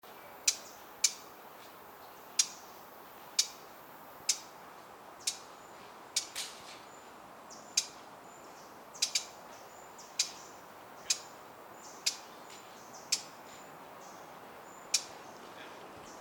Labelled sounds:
Rufous-and-white Wren (Thryophilus rufalbus)
- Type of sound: call
- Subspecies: castanonotus
- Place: Parque Metropolitano, Panama
- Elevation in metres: 30
- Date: 2010-12-24 09:06
- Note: Calling from a vine tangle